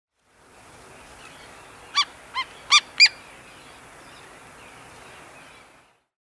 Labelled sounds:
Elegant Tern (Thalasseus elegans)
- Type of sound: flight call
- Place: J Street Marina, Chula Vista, San Diego Co, California, United States
- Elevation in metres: 0
- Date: 2020-06-05 07:04